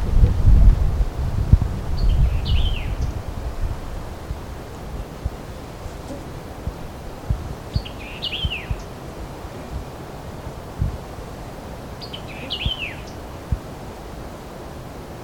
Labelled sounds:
White-eyed Vireo (Vireo griseus)
- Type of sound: song